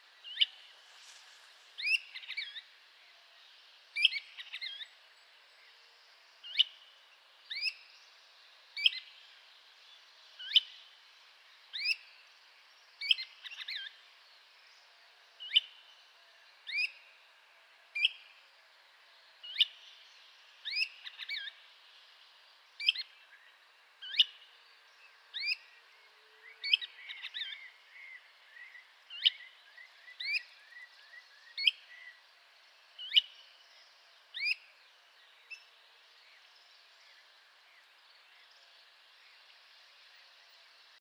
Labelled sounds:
Nutting's Flycatcher (Myiarchus nuttingi)
- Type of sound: dawn song